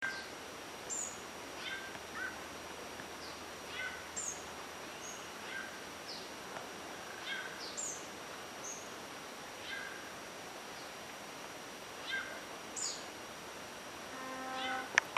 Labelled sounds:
White-necked Thrush (Turdus albicollis)
- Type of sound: call
- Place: Criciúma, Criciúma, Santa Catarina, Brazil
- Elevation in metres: 60
- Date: 2011-07-06 17:30